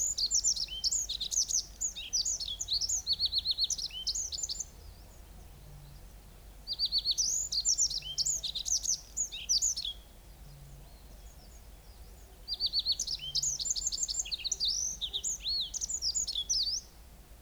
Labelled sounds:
Olive-backed Pipit (Anthus hodgsoni)
- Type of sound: song